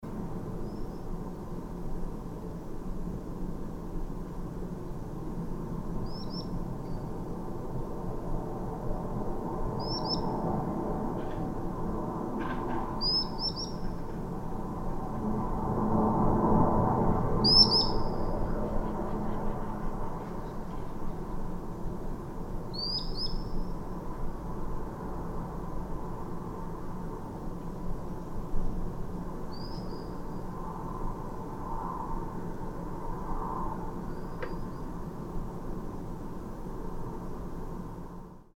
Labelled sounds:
Common Sandpiper (Actitis hypoleucos)
- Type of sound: nocturnal flight call
- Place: Pihlajamäki, Helsinki, Uusimaa, Finland
- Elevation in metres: 40
- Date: 2023-05-05 02:29